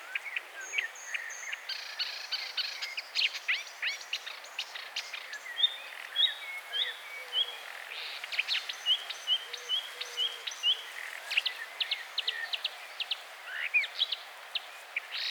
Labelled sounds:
Marsh Warbler (Acrocephalus palustris)
- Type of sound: song